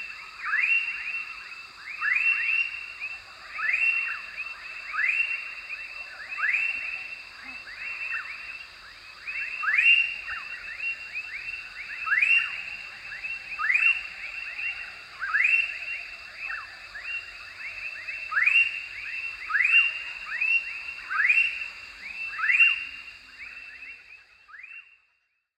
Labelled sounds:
Blue-faced Honeyeater (Entomyzon cyanotis)
- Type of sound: song